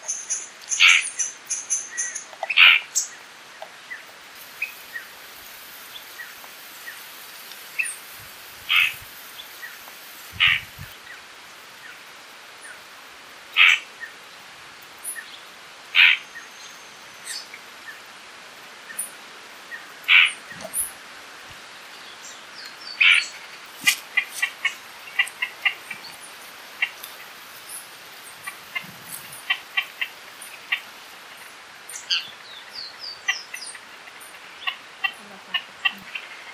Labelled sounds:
Henna-capped Foliage-gleaner (Clibanornis rectirostris)
- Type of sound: call
- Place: Cristianópolis, Fazenda Marco Polo - Goiás, Brazil
- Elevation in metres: 800
- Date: 2022-07-09 10:50